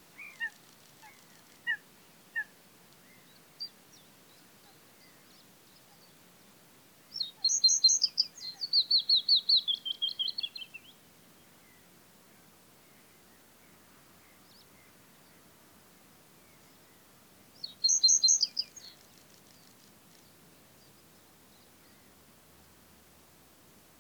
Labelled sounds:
Common Reed Bunting (Emberiza schoeniclus)
- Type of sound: song